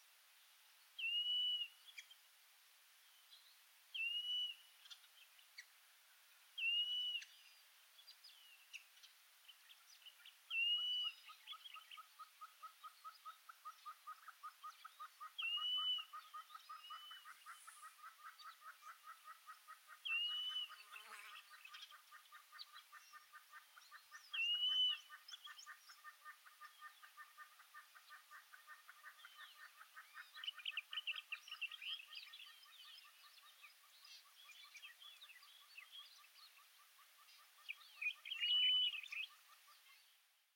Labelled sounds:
Blue-naped Mousebird (Urocolius macrourus)
- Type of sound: call